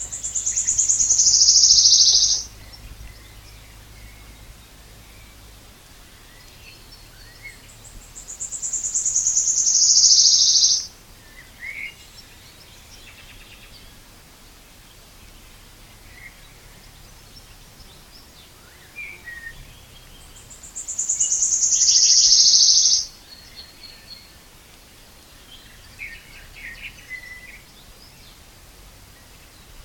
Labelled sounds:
Wood Warbler (Phylloscopus sibilatrix)
- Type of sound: song